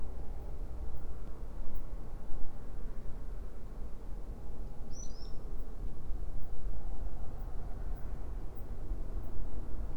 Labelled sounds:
Common Sandpiper (Actitis hypoleucos)
- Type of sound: nocturnal flight call
- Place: Minnertsga, Waadhoeke, Friesland, Netherlands
- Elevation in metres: 0
- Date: 2023-08-11 23:30